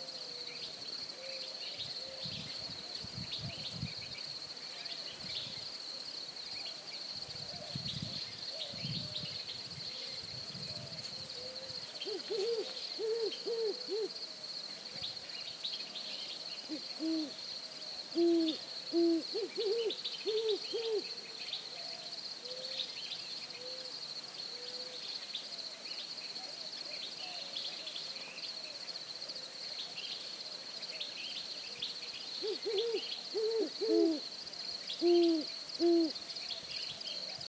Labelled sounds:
Great Horned Owl (Bubo virginianus)